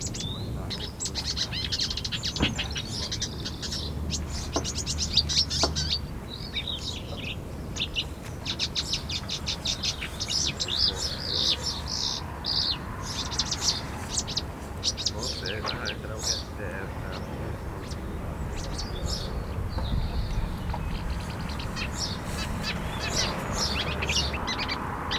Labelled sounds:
Marsh Warbler (Acrocephalus palustris)
- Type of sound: song
- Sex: male
- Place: Kilnsea, East Riding of Yorkshire, England, United Kingdom
- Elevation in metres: 0
- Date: 2021-06-03 11:30
- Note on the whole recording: Found and heard earlier same morning. Not seen well by observers to this point - brief flicking views only. Amplified slightly